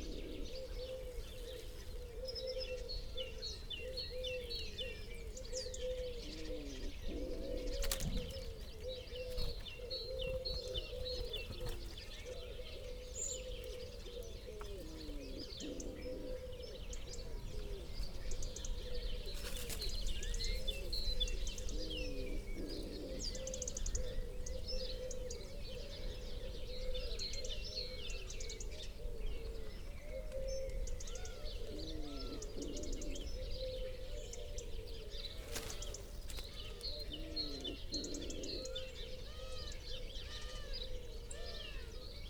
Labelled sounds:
Common Wood Pigeon (Columba palumbus)